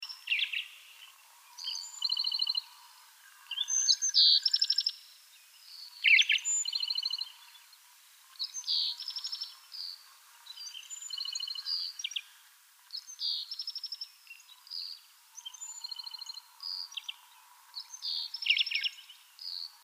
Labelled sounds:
Crissal Thrasher (Toxostoma crissale)
- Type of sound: call
- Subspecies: coloradense
- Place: W of San Matias, Baja California, Mexico
- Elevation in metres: 900
- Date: 2021-05-20 05:17